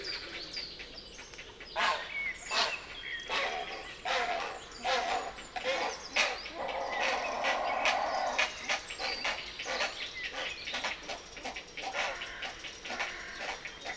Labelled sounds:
Grey Heron (Ardea cinerea)
- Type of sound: begging call, call
- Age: adult, nestling
- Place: Eastwood, River Avon, Bristol, England, United Kingdom
- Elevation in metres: 30
- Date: 2021-03-20 06:14
- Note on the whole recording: Grey Herons in a heronry. The recording follows XC669636. I counted 22 nests with at least 10 occupied. The nests are spread along this linear woodland covering around 100m from end to end. I could see one young one had already hatched and in fact looked fairly large. There were at least two making the incessant begging calls that are heard throughout. The adults often left the nests with a loud honk call (e.g. 16:10) but also made other calls such as the guttural sound at the beginning when arriving at the nest. I guess this was as they bring back food but I did not visually confirm this. Recorded with home made SASS and Olympus LS-12. EQ adjusted below 150 Hz to remove a little background rumble and below 600 Hz in a few places to remove light vehicle noise